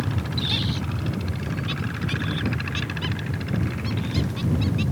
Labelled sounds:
Dunlin (Calidris alpina)
- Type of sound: call, flight call
- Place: Cabanas de Tavira (near Cabanas), Tavira, Faro, Portugal
- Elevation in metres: 0
- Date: 2019-08-26 12:35